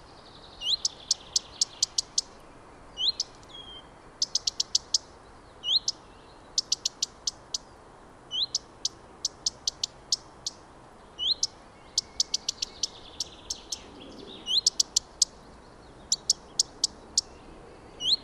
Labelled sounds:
Common Redstart (Phoenicurus phoenicurus)
- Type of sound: alarm call